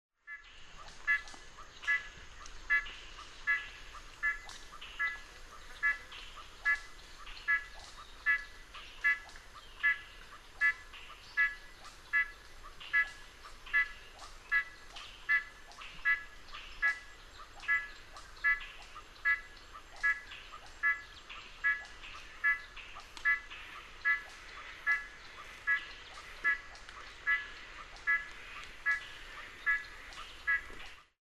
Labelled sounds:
Chestnut Wattle-eye (Platysteira castanea)
- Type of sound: call
- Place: Royal Mile Budongo forest, Uganda
- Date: 2022-06-19 11:00